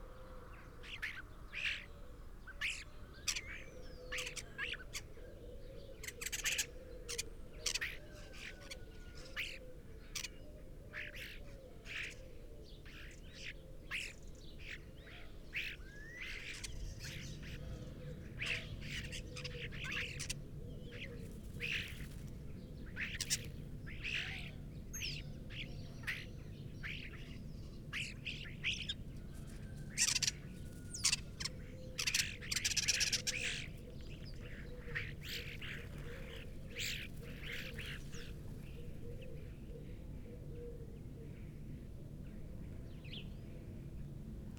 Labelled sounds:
Common Starling (Sturnus vulgaris)
- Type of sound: call, mimicry/imitation, song
- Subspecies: vulgaris
- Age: adult
- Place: Ryedale District (near Helperthorpe), North Yorkshire, England, United Kingdom
- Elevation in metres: 80
- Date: 2021-01-02 09:33